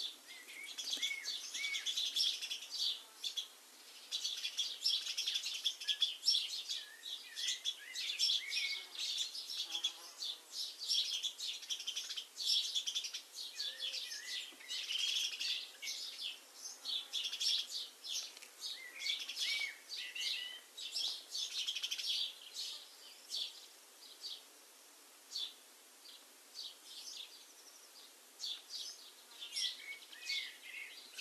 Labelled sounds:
House Sparrow (Passer domesticus)